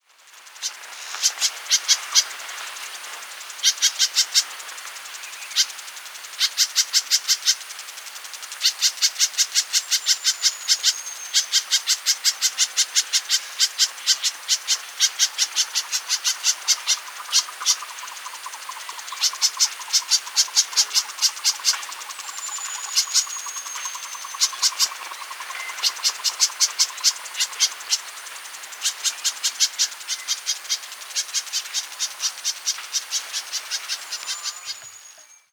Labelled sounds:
Little Spiderhunter (Arachnothera longirostra)
- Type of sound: call
- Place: Pha Chong Sai, Muang Yai, Wiang Kaen District, Chiang Rai, Thailand
- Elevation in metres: 850
- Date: 2023-01-28 15:10